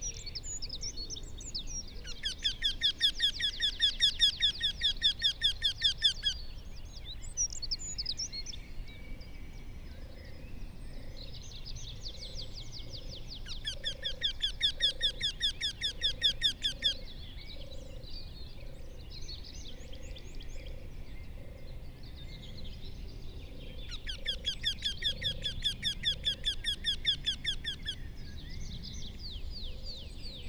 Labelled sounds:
Eurasian Wryneck (Jynx torquilla)
- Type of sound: song